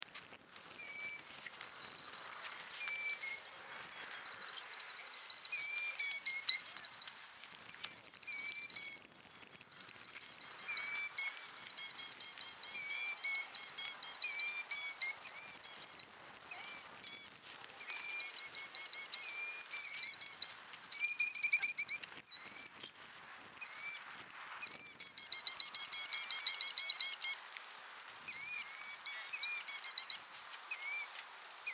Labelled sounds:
Killdeer (Charadrius vociferus)
- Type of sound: alarm call, call
- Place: Casper, Natrona County, Wyoming, United States
- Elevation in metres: 1600
- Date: 2014-05-09 16:32
- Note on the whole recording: Two individuals, apparently on or near territory